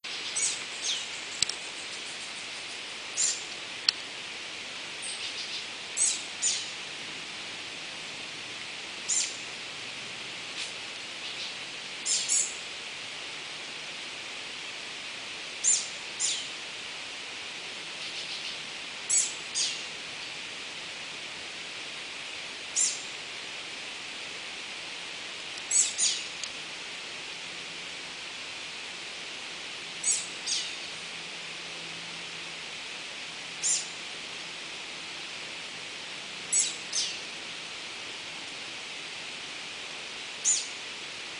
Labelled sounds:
Black-throated Grosbeak (Saltator fuliginosus)
- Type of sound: call
- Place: Sitio Tomio, Salete, Santa Catarina State, Brazil
- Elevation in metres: 460
- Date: 2011-08-06 15:14